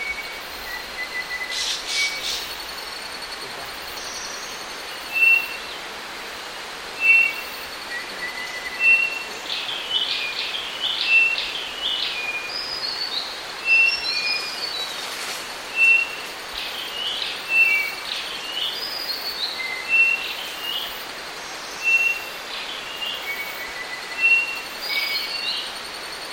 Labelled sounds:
Maroon-breasted Philentoma (Philentoma velata)